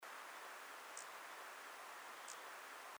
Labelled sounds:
Purple-backed Thornbill (Ramphomicron microrhynchum)
- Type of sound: call
- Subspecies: microrhynchum
- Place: Finca Buenos Aires, vereda Cocora (Quebrada Cardenas), Quindio, Colombia
- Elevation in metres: 3700
- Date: 1998-11-23 06:35